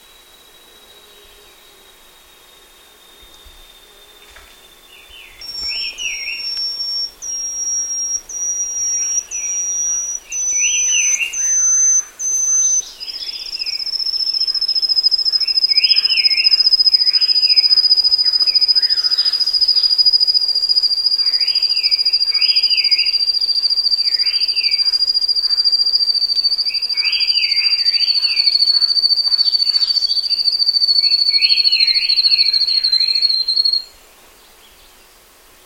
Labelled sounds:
Yellow-bellied Bush Warbler (Horornis acanthizoides)